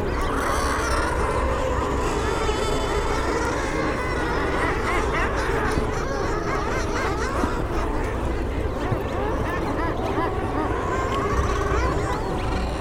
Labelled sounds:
Common Murre (Uria aalge)